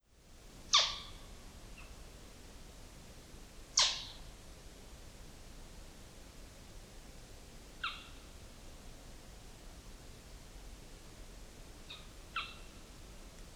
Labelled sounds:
Boreal Owl (Aegolius funereus)
- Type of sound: call
- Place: Sönnerstgrundet, Umeå, Västerbottens län, Sweden
- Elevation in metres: 0
- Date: 2022-08-27 23:00